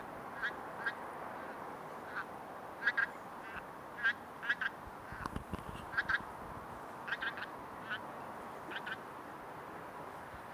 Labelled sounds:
Tundra Bean Goose (Anser serrirostris)
- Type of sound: flight call
- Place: Vatteville-la-Rue, Seine-Maritime, Normandie, France
- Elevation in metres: 0
- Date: 2020-12-02 11:30